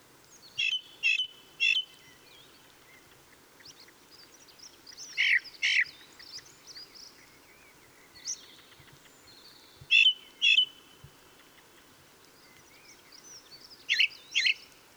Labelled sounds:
Ring Ouzel (Turdus torquatus)
- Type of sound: song